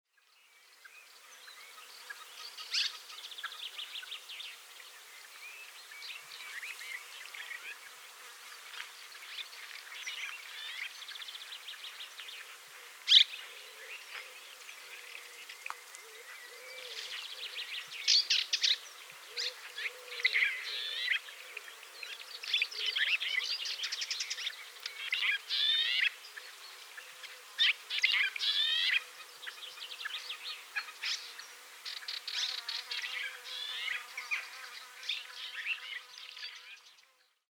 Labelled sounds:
Red-rumped Swallow (Cecropis daurica)
- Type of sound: call, song
- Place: La Lancha Road (near Andújar), Jaén, Andalucía, Spain
- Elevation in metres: 550
- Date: 2019-04-13 09:00